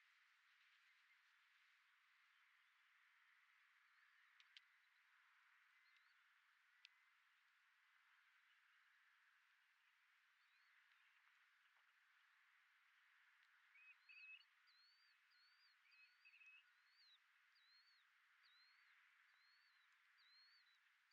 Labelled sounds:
Piping Plover (Charadrius melodus)